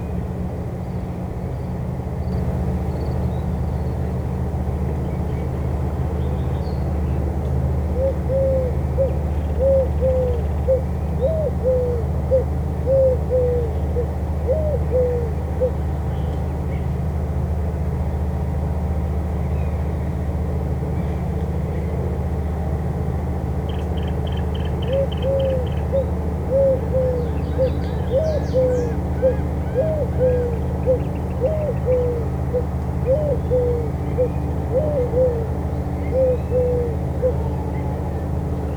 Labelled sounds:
Eurasian Collared Dove (Streptopelia decaocto)
- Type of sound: song